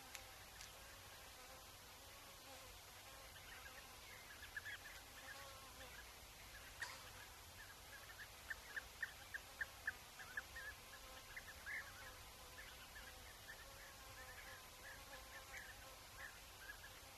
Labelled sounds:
European Bee-eater (Merops apiaster)